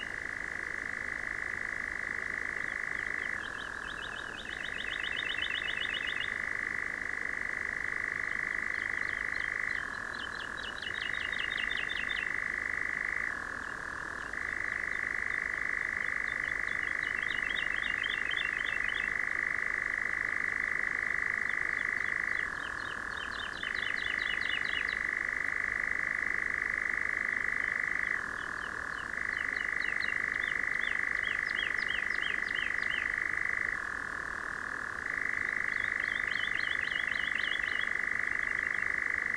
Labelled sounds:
European Nightjar (Caprimulgus europaeus)
- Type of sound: song